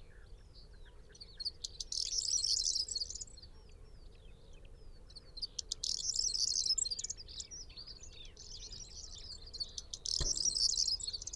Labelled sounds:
Corn Bunting (Emberiza calandra)
- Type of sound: song